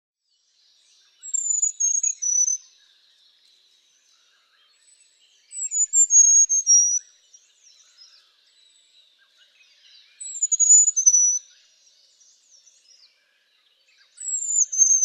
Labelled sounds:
Small Niltava (Niltava macgrigoriae)
- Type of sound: Song
- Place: Sattal, Nainital, Uttarakhand, India
- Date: 2019-04-14 05:45